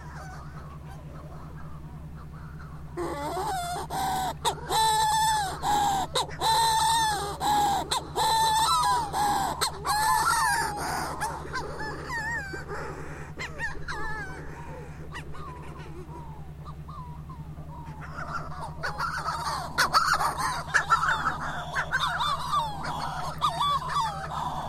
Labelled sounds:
Manx Shearwater (Puffinus puffinus)
- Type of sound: call